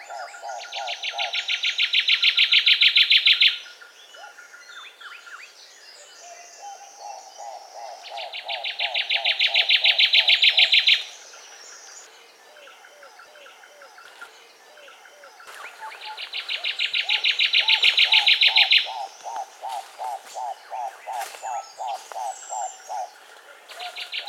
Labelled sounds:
Evergreen Forest Warbler (Bradypterus lopezi)
- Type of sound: song